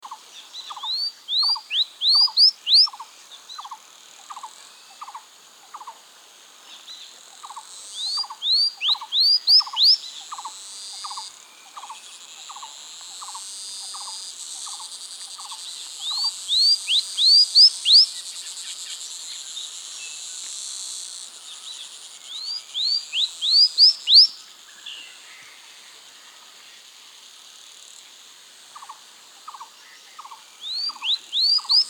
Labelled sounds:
Scarlet Minivet (Pericrocotus speciosus)
- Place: Yongkola, Bhutan
- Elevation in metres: 1600
- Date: 2023-04-26 15:30
- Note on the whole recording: Recording mislabeled - conformation of ID would be of assistance